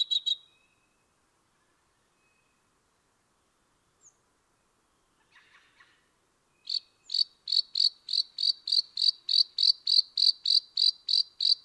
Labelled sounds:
Bluethroat (Luscinia svecica)
- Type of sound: song